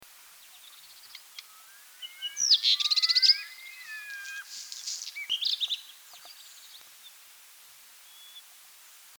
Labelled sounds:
Black Redstart (Phoenicurus ochruros)
- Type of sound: song
- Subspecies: phoenicuroides
- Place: Baga Bogt, Baruunbayan-Ulaan, Övörkhangai, Mongolia
- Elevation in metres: 2350
- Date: 2017-05-26 18:29